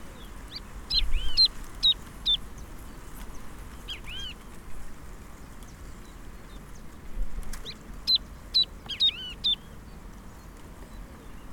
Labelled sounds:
Freckle-breasted Thornbird (Phacellodomus striaticollis)
- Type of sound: call
- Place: Arroyo Ludueña, Funes, Santa Fe, Argentina
- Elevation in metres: 20
- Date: 2022-08-14 08:55